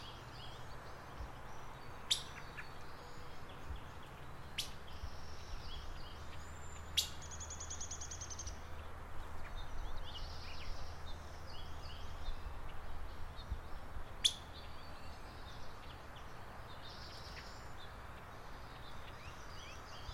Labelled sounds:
Black-headed Grosbeak (Pheucticus melanocephalus)
- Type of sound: adult male Recorded on a Marantz PMD661 recorder using a Sennheiser ME66 microphone. playback-used:no